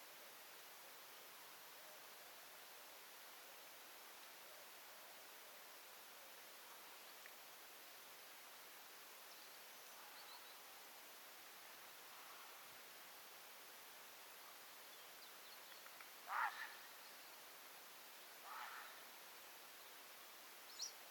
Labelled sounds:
European Robin (Erithacus rubecula)
- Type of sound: call